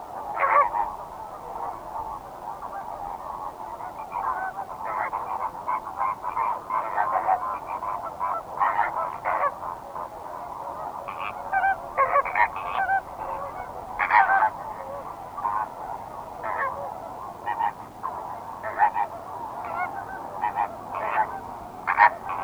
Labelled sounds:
Greater Flamingo (Phoenicopterus roseus)
- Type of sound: call